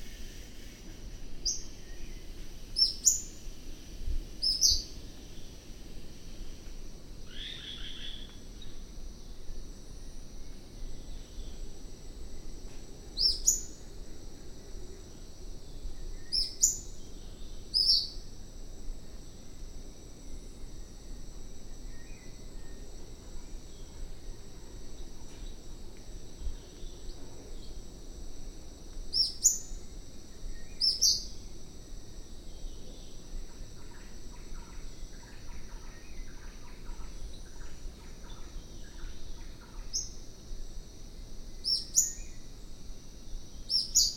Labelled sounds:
Yellow-olive Flatbill (Tolmomyias sulphurescens)